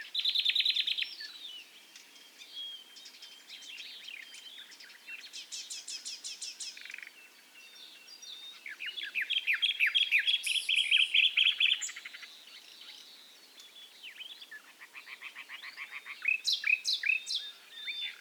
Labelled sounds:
Common Nightingale (Luscinia megarhynchos)
- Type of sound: song